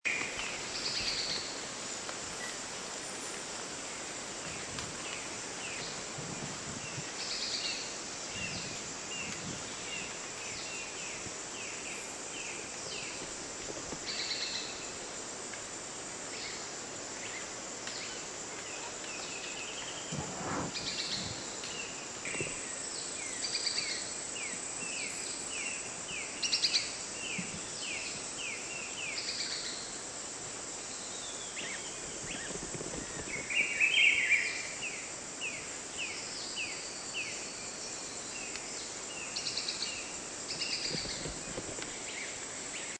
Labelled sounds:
Ocellated Woodcreeper (Xiphorhynchus ocellatus)
- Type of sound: song
- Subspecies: ocellatus
- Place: Maues, state of Amazonas, Brazil
- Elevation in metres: 20
- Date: 2009-02-27 07:30